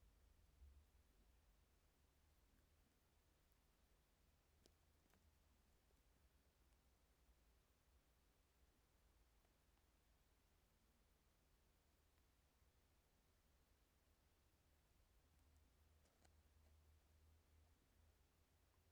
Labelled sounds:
Cyprian Plump Bush-cricket (Isophya mavromoustakisi)
- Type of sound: calling song